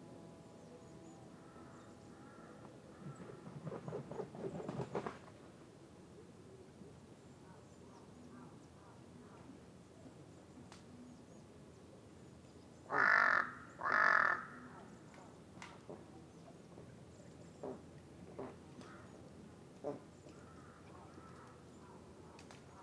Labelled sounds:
Large-billed Crow (Corvus macrorhynchos)
- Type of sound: call